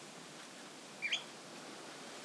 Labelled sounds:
Spotted Redshank (Tringa erythropus)
- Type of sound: flight call, nocturnal flight call
- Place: Knott End-on-Sea, Fylde, Lancashire, England, United Kingdom
- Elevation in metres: 0
- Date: 2019-05-16 00:08